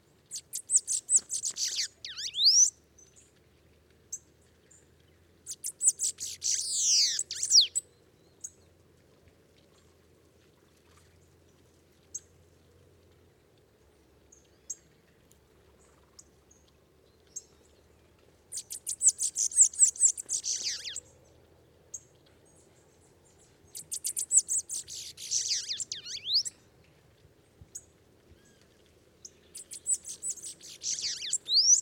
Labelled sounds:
Bananaquit (Coereba flaveola)
- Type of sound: song